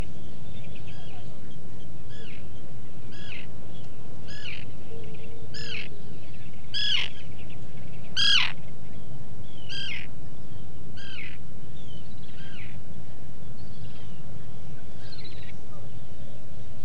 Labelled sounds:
Common Tern (Sterna hirundo)
- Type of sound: flight call
- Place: Carne, Wexford, County Wexford, Ireland
- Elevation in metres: 0
- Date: 2022-07-18 07:30